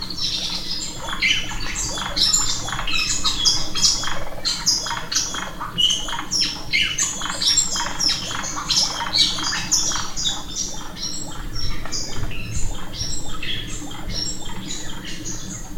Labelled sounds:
Long-tailed Sabrewing (Pampa excellens)
- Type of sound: song
- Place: Perla de San Martín, Mexico
- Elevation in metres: 750
- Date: 2021-11-15 08:00